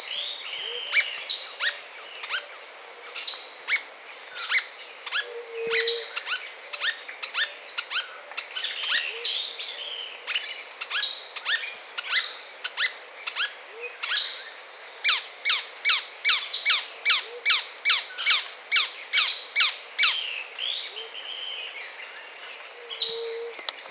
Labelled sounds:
Ochre-bellied Flycatcher (Mionectes oleagineus)
- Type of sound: song
- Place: Mana Dulce, Cundinamarca, Colombia
- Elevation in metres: 380
- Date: 2020-03-24 09:30